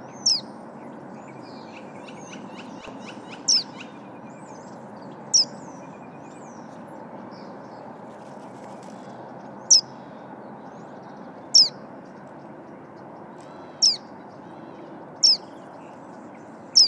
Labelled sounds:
Verdin (Auriparus flaviceps)
- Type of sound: call